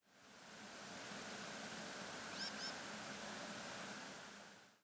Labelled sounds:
Fieldfare (Turdus pilaris)
- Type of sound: flight call, nocturnal flight call
- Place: Tychy Hetmańska (near Tychy), Tychy, śląskie, Poland
- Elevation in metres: 260
- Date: 2019-11-17 04:24